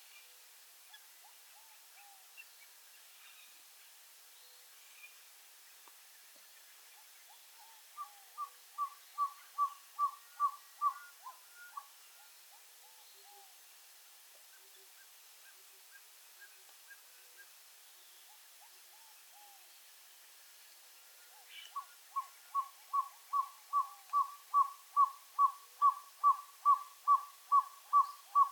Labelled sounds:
Black-tailed Trogon (Trogon melanurus)
- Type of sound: song